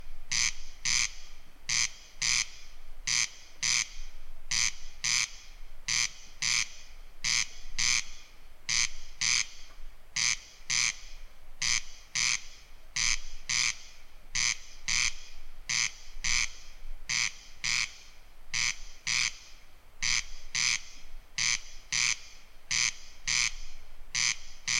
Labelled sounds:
Corn Crake (Crex crex)
- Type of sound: song
- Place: Gmina Komańcza, sanocki, Województwo podkarpackie, Poland
- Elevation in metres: 500
- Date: 2018-05-29 23:30
- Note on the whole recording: (former XC422072, but incorectly aploaded)